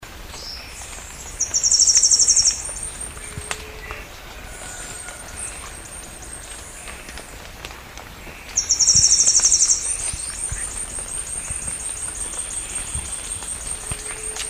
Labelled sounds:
Temminck's Seedeater (Sporophila falcirostris)
- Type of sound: song
- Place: Vargem Grande - Teresópolis - RJ, Brazil
- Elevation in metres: 900
- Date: 2007-09-08 06:20